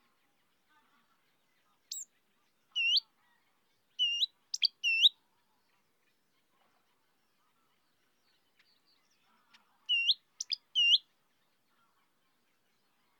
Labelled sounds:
Marsh Warbler (Acrocephalus palustris)
- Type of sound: song